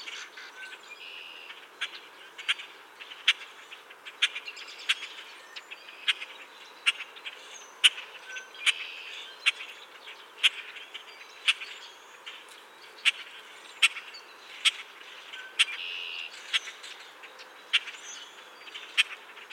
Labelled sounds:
Common Grackle (Quiscalus quiscula)
- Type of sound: call